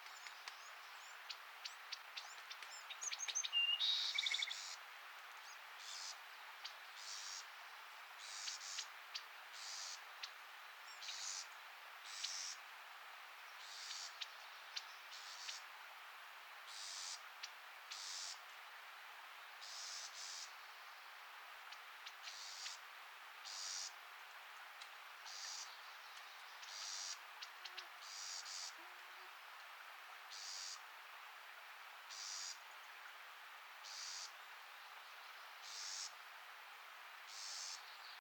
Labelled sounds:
Bewick's Wren (Thryomanes bewickii)